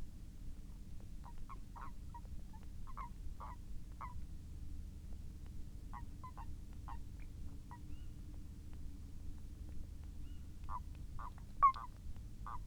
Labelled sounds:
Common Toad (Bufo bufo)
- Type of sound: advertisement call